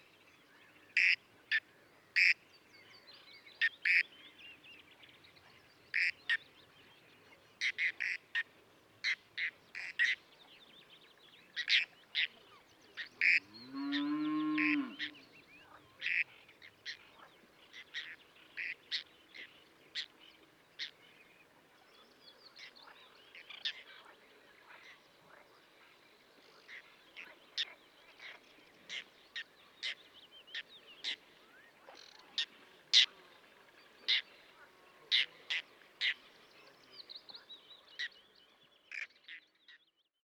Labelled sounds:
Whiskered Tern (Chlidonias hybrida)
- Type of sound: call